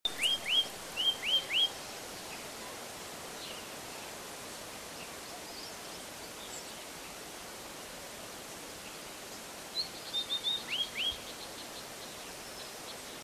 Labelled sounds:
African Paradise Flycatcher (Terpsiphone viridis)
- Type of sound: song
- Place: Addis Ababa, Ethiopia
- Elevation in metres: 2340
- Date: 2010-02-14